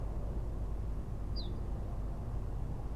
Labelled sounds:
Ortolan Bunting (Emberiza hortulana)
- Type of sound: nocturnal flight call
- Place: Arrondissement d'Orléans (near Chécy), Loiret, Centre-Val de Loire, France
- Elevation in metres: 110
- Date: 2023-09-04 02:00